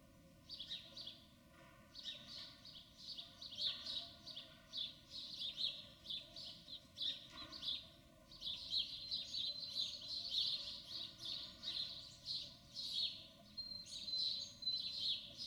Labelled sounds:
House Sparrow (Passer domesticus)